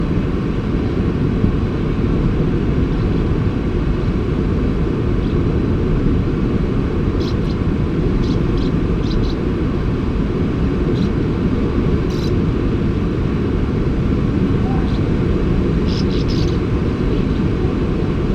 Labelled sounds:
Sand Martin (Riparia riparia)
- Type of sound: call, flight call
- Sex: female, male
- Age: juvenile, nestling
- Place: Scarborough District, North Yorkshire, England, United Kingdom
- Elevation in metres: 20
- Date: 2007-07-16 10:10
- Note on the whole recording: Sand martin calls ... one point stereo mic to minidisk ... sand martin colony ... extended time edited unattended recording ... background noise ... dogs barking ... voices